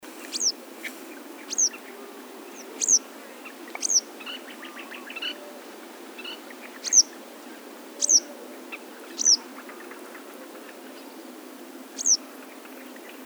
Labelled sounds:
Eastern Yellow Wagtail (Motacilla tschutschensis)
- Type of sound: call
- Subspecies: macronyx
- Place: Phnom Krom Marsh, nr Siem Reap, Cambodia
- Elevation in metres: 10
- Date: 2013-03-13 08:05
- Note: Different individual to XC127898. Possibly same individual as XC127899